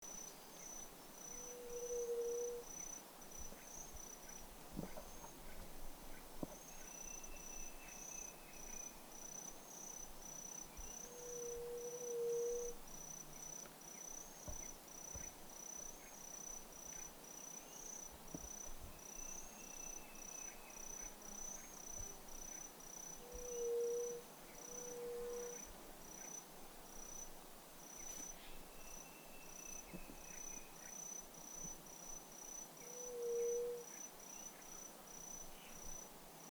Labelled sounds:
White-tipped Dove (Leptotila verreauxi)
- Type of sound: song
- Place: Conde, State of Bahia, Brazil
- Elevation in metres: 100
- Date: 2014-01-30 06:00
- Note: FCF748 - Fonoteca Casa da Floresta